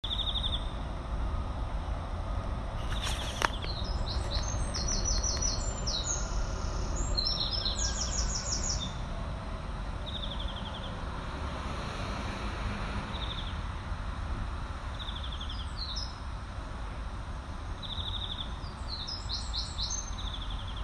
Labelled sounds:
Eurasian Wren (Troglodytes troglodytes)
- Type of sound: song
- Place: Roma, Città Metropolitana di Roma, Lazio, Italy
- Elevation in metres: 50
- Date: 2018-05-18 08:00
- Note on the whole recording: Town, nearby garden with old trees, dry day, pleasant temperature